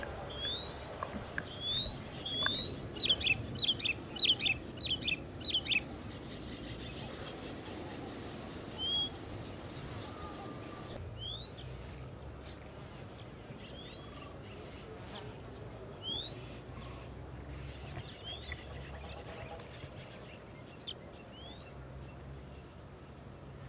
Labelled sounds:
Anteater Chat (Myrmecocichla aethiops)
- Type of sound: call
- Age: adult
- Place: University Campus, Maiduguri, Borno, Nigeria
- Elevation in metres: 320
- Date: 2022-08-04 17:30